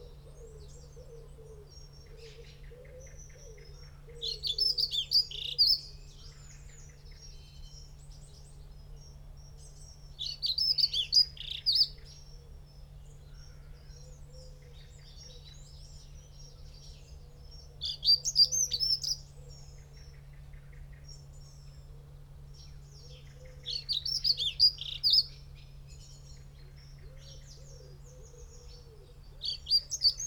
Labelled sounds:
Dunnock (Prunella modularis)